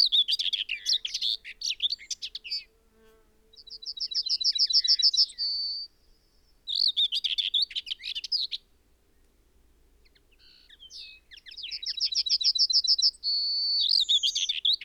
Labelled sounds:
Common Whitethroat (Curruca communis)
- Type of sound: song